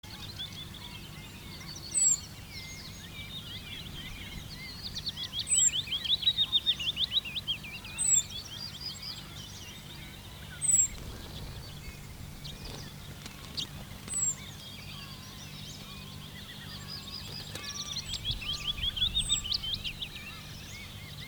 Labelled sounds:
Little Bunting (Emberiza pusilla)
- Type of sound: alarm call
- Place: Zapolyarnyy rayon, Nenetskiy, Russian Federation
- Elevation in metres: 0
- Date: 2017-06-22 23:30